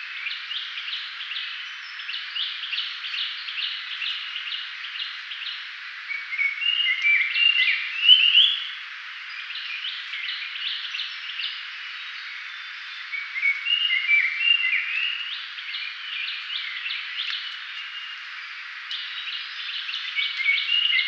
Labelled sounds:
Dapple-throat (Arcanator orostruthus)
- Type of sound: song